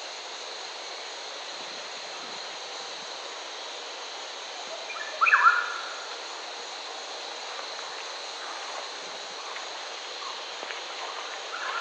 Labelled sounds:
Green-headed Oriole (Oriolus chlorocephalus)
- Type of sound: song